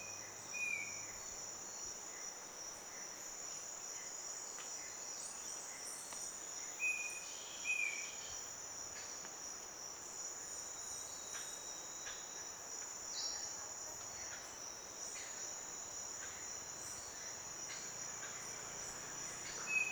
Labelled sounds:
Chestnut-backed Antbird (Poliocrania exsul)
- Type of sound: song